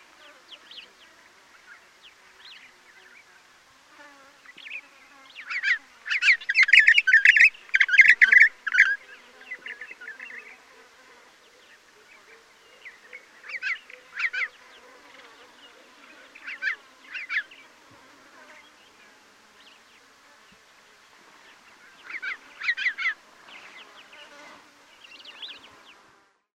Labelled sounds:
Pale-winged Starling (Onychognathus nabouroup)